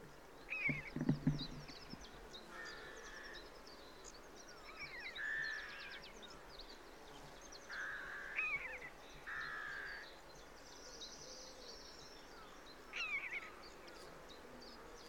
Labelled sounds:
Common Buzzard (Buteo buteo)
- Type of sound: call
- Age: adult
- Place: Ireland (near Ballycotton), Cork, County Cork, Ireland
- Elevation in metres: 20
- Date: 2020-06-18 11:30